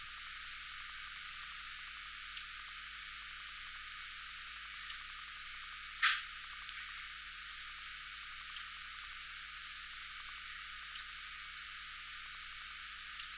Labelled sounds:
Maquis Bush-cricket (Rhacocleis silvestrii)
- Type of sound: calling song
- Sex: male
- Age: adult
- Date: 2005-08-25 22:00
- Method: studio recording
- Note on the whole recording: original filename: PTSI0503.wav, in großem Käfig 20x30x20 cm; Text s. Protokoll, 1 kHz Hochpass